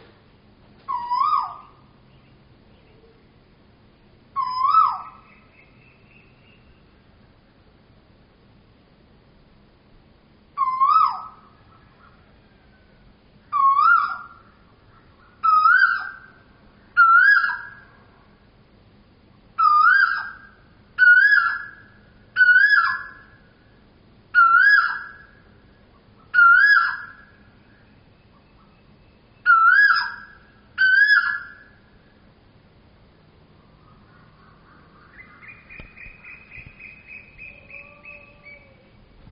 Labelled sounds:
Asian Koel (Eudynamys scolopaceus)
- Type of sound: call